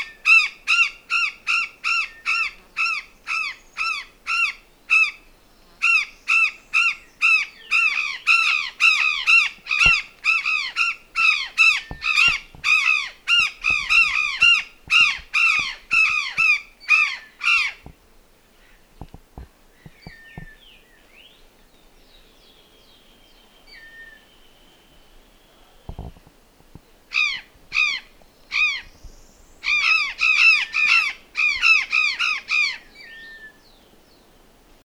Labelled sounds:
Azure Jay (Cyanocorax caeruleus)
- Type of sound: song